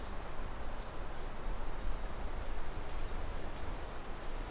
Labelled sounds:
Hazel Grouse (Tetrastes bonasia)
- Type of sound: song
- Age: adult
- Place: Rogojel, Sacuieu, Cluj County, Romania
- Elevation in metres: 1200
- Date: 2015-08-25 11:19
- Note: No modification. Two Hazel Grouse were flushed from along the road. Responding to playback, one flew back and started to sing. Mixed forest with deciduous and coniferous trees